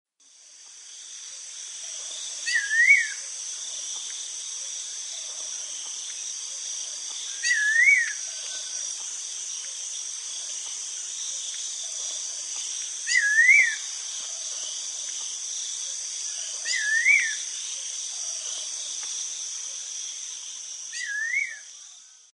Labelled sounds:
Clay-colored Thrush (Turdus grayi)
- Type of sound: song
- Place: Nicaragua Managua/El Rama, Nicaragua
- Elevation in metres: 0